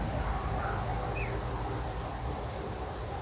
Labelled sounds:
Little Bittern (Ixobrychus minutus)
- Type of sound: flight call, nocturnal flight call
- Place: Szczucin, Małopolskie, Poland
- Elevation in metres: 170
- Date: 2021-08-06 2:02